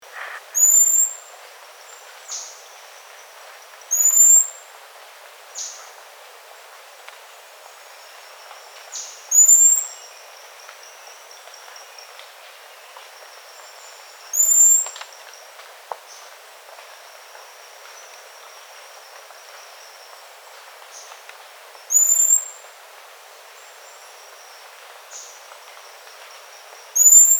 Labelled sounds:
Orange-breasted Fruiteater (Pipreola jucunda)
- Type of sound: song
- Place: Ecuador Cristal, Esmeraldas, Ecuador
- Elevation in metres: 1650
- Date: 2008-01-19 10:00